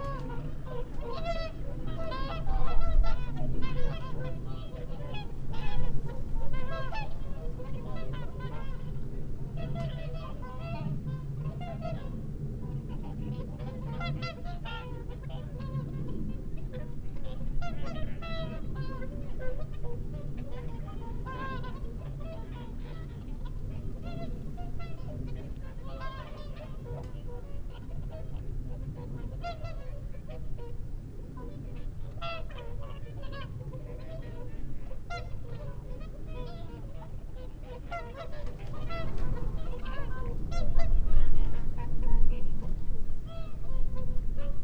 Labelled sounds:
Whooper Swan (Cygnus cygnus)